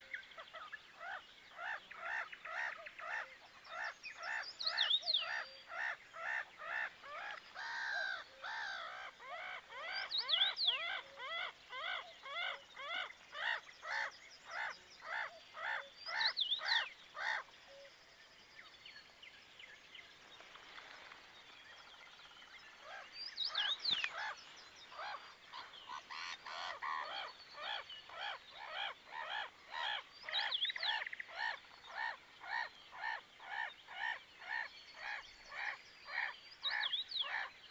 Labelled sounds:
Black-headed Gull (Chroicocephalus ridibundus)
- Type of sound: call
- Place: Poretskiy rayon, Chuvashia, Russian Federation
- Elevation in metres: 70
- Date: 2013-06-09 06:00